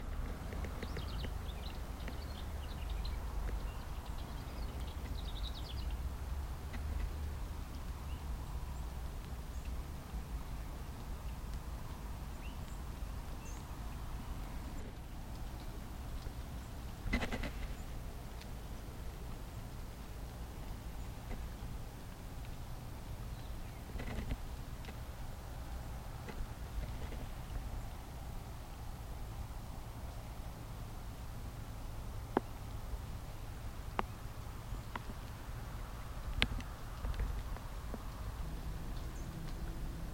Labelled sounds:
Swainson's Thrush (Catharus ustulatus)
- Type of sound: call, flight call
- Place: Bowman Lake GNP, Flathead County, Montana, United States
- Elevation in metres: 1200
- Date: 2015-09-04 05:38